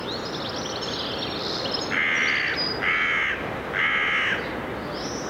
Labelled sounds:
Carrion Crow (Corvus corone)
- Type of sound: call
- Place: Plaça Vila VNG - Catalunya, Spain
- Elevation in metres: 20
- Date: 2022-05-27 07:10